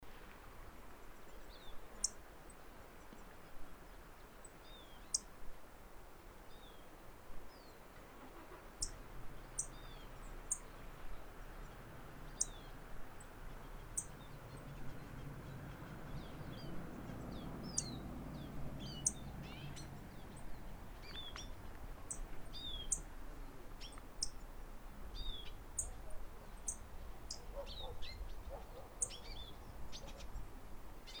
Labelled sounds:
Black-hooded Sierra Finch (Phrygilus atriceps)
- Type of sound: call
- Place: Azul Pampa, Jujuy, Argentina
- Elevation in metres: 3500
- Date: 2012-02-12 10:00